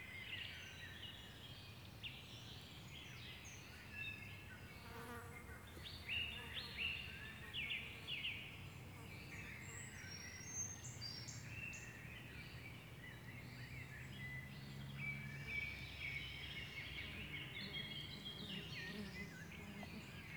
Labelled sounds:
Collared Flycatcher (Ficedula albicollis)
- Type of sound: song